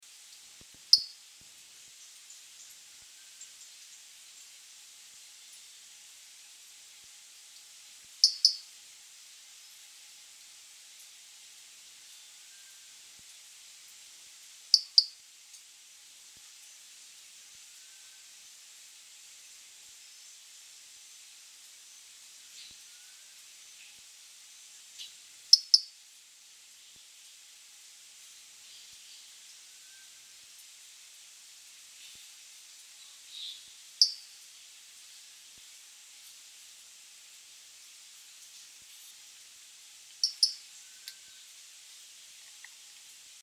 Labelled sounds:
Tickell's Blue Flycatcher (Cyornis tickelliae)
- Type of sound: call
- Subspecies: jerdoni
- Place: Sinharaja NP, Ratnapura, Sri Lanka
- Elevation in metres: 500
- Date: 2014-12-14